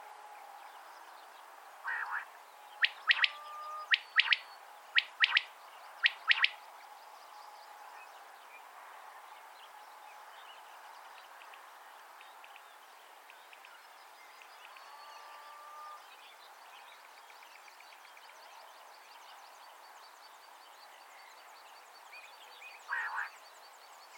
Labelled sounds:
Common Quail (Coturnix coturnix)
- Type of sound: song
- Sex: male
- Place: Opinogóra Górna (near Patory), Ciechanów County, Masovian Voivodeship, Poland
- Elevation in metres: 120
- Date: 2013-06-09 21:00
- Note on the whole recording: In 1:20 I have removed 30 sec of the interval